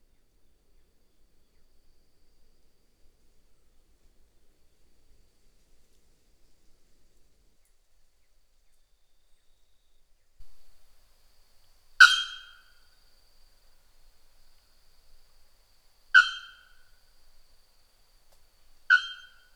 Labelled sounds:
Bare-throated Bellbird (Procnias nudicollis)
- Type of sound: song